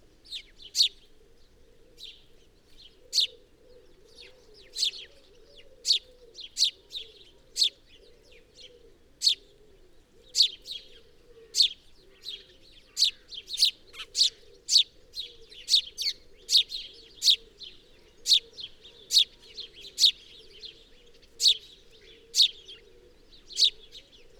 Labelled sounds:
House Sparrow (Passer domesticus)
- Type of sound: call